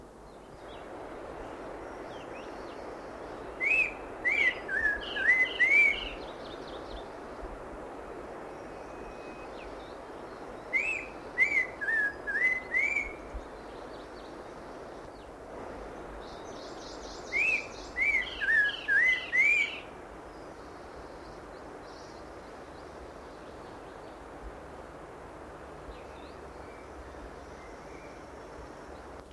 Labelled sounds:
Barred Laughingthrush (Ianthocincla lunulata)
- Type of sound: song
- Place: Wolong, below Wo Yu Ping, China
- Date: 1999-06-03
- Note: Previously published on AVoCet as AV5155. Certainty: slightly less than 100%. ID determined by: bird not seen calling [Ed.: this series of short notes is not similar in pattern but is in quality to XC cuts; likely same species as next]. GPS: xeno-canto